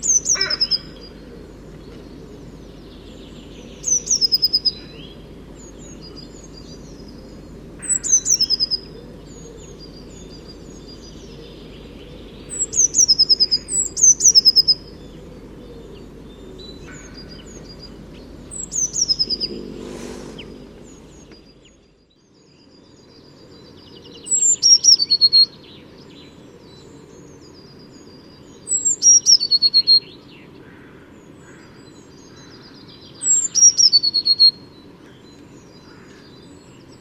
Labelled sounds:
Eurasian Blue Tit (Cyanistes caeruleus)
- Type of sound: song